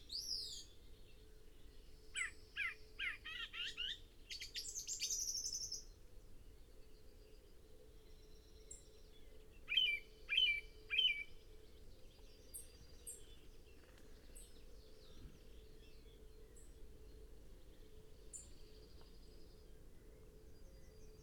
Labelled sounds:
Song Thrush (Turdus philomelos)
- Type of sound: song